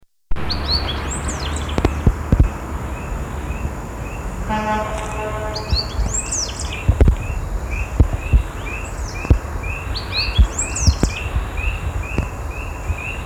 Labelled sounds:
Plumbeous Euphonia (Euphonia plumbea)
- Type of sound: call, calls response to playback
- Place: Road to Yurimaguas, near Tarapoto, dept San Martin, Peru
- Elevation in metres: 930
- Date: 2005-10-04 10:00